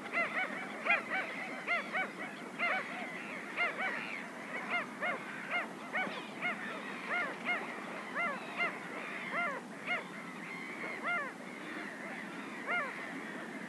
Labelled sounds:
White-backed Stilt (Himantopus melanurus)
- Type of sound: flight call